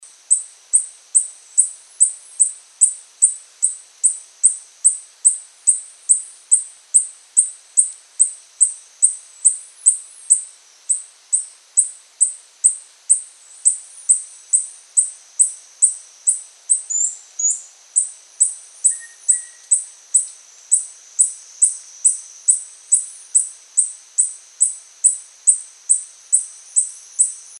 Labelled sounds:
Tawny-bellied Hermit (Phaethornis syrmatophorus)
- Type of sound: lekking
- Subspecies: syrmatophorus
- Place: Tandayapa Bird Lodge, Tandayapa Valley, Pichincha, Ecuador
- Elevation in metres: 1800
- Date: 2003-01-12 11:00